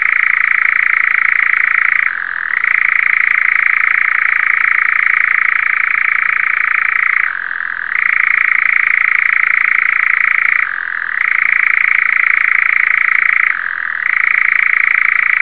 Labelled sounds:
European Nightjar (Caprimulgus europaeus)
- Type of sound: song